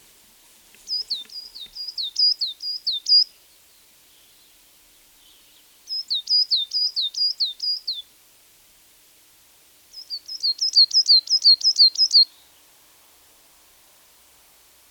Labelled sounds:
Coal Tit (Periparus ater)
- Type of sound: song